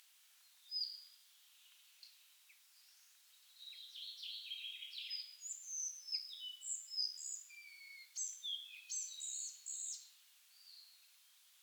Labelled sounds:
Collared Flycatcher (Ficedula albicollis)
- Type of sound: call, song
- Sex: male
- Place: Bieszczadzki NP, Powiat bieszczadzki, Podkarpackie, Poland
- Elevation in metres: 700
- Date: 2020-05-16 10:50
- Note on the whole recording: 2 males, beech forest, slope, such as XC689979